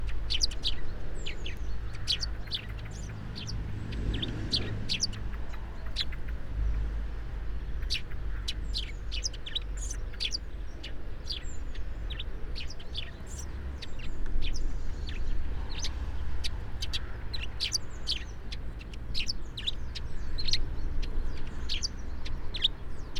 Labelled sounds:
Eurasian Tree Sparrow (Passer montanus)
- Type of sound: call
- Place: Ryedale District (near Helperthorpe), North Yorkshire, England, United Kingdom
- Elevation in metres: 80
- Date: 2018-02-14 08:02